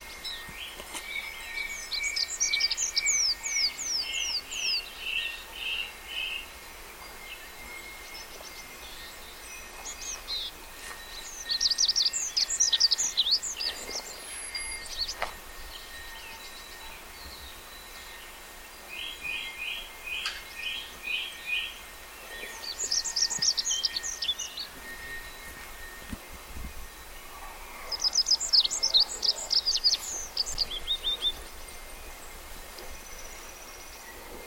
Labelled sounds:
Olive-backed Pipit (Anthus hodgsoni)
- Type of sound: song
- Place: Beishan National Forest Park, Haidong, Qinghai, China
- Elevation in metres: 3200
- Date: 2014-07-01 10:00